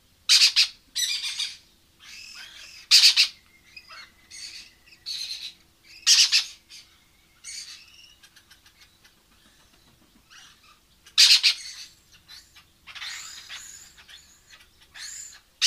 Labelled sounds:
Lesser Kestrel (Falco naumanni)